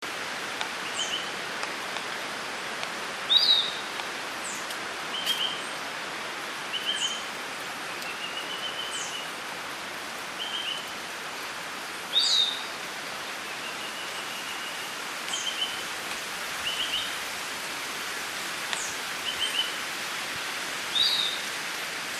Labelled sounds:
Piratic Flycatcher (Legatus leucophaius)
- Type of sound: call, song
- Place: Urussanga, Santa Catarina, Brazil
- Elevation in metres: 60
- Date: 2011-10-08 17:00